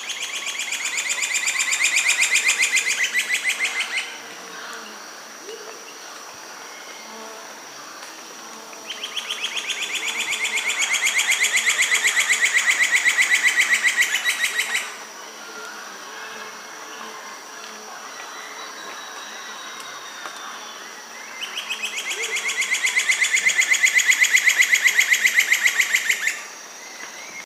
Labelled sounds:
Hoffmanns's Woodcreeper (Dendrocolaptes hoffmannsi)
- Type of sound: song